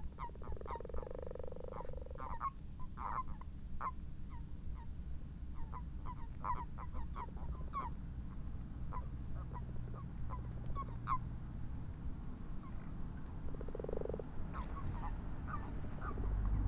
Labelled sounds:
Common Toad (Bufo bufo)
- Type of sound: advertisement call